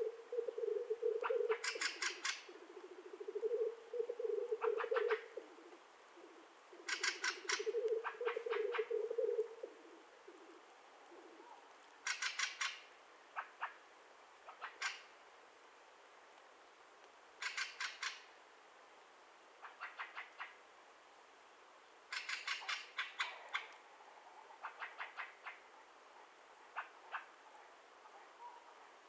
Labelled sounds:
Black Grouse (Lyrurus tetrix)